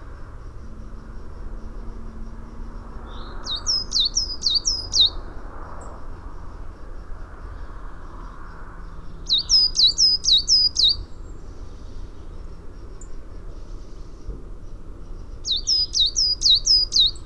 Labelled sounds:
Coal Tit (Periparus ater)
- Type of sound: song